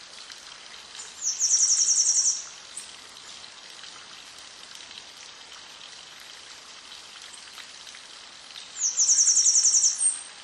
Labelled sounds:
Temminck's Seedeater (Sporophila falcirostris)
- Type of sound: song
- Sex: male
- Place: Ubatuba, Corcovado, Brazil
- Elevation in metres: 40
- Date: 2017-09-14 08:07
- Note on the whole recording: Especie considerada 'Criticamente ameaçada de extinção' no Estado de São Paulo . Encontrado numa touceira de bambu em frutificação , ao lado de um pequeno córrego florestal e na base das montanhas da Serra do Mar . O macho vocalizava intensamente por toda a manhã . Havia alguns outros indivíduos (2 fêmeas) na data da gravação . Posteriormente a ave continuou no mesmo local , sendo acompanhado de Sporophila frontalis e Haplospiza unicolor